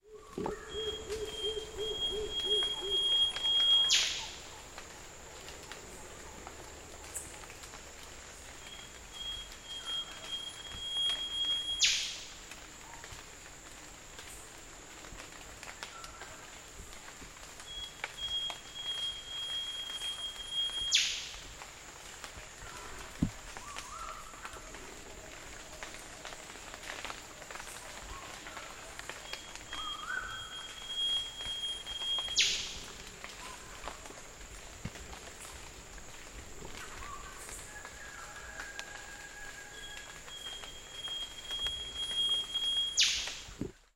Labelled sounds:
Blue Jewel-babbler (Ptilorrhoa caerulescens)
- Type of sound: song
- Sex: male
- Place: km 17 Kiunga-Tabubil road, Western Province, Papua New Guinea
- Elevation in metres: 70
- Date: 2017-08-31 09:00
- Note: Responding to playback from forest floor. Not seen